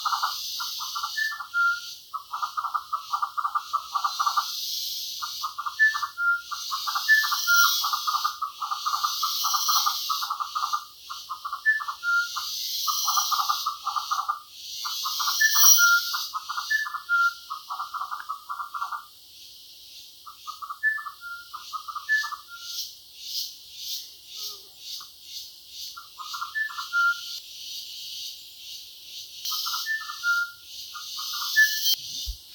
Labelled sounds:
Song Wren (Cyphorhinus phaeocephalus)